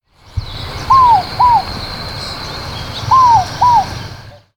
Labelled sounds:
Inca Dove (Columbina inca)
- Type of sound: song
- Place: San Pedro House, Sierra Vista, Cochise County, Arizona, United States
- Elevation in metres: 1200
- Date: 2017-07-21 08:30
- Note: Unfiltered natural song